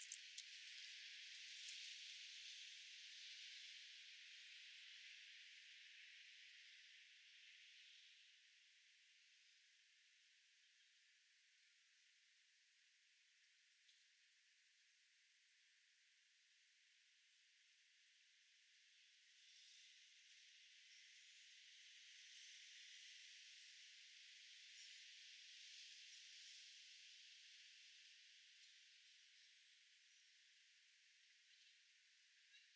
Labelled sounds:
Eurasian Particolored Bat (Vespertilio murinus)
- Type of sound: song
- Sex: male
- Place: Wrocław Voivodeship (near Wrocław), Wrocław, Dolnośląskie, Poland
- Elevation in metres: 110
- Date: 2021-10-26 19:30
- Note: Bat vocalised from block of flats. The same individual - XC870954